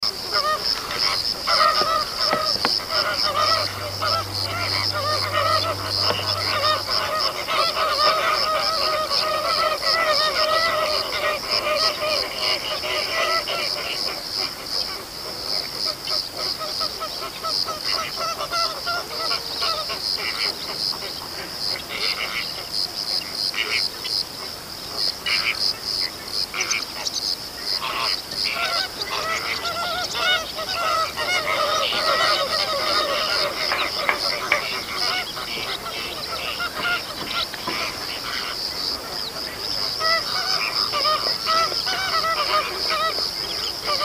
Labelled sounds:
Greater Flamingo (Phoenicopterus roseus)
- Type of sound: alarm call
- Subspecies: roseus
- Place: Ayvalık, Turkey
- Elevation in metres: 0
- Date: 2012-04-11 10:30